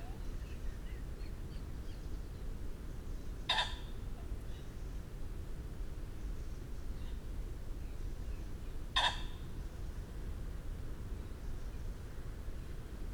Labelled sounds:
Common Pheasant (Phasianus colchicus)
- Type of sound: call